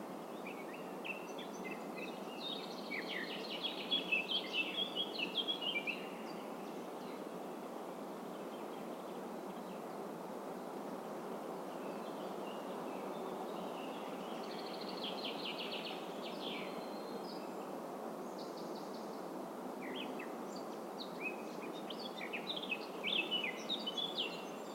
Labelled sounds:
Eurasian Blackcap (Sylvia atricapilla)
- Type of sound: song